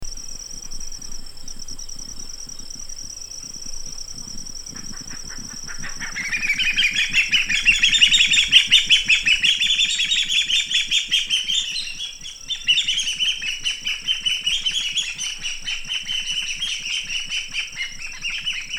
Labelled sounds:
Woodford's Rail (Hypotaenidia woodfordi)
- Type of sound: song
- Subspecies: woodfordi
- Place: Betikama, Honiara, Capital Territory, Solomon Islands
- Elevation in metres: 10
- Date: 2015-09-28 06:33